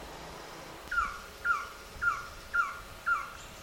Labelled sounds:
Red-headed Trogon (Harpactes erythrocephalus)
- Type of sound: song
- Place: Nam Kading, Laos
- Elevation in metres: 500
- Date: 2015-02-02 10:30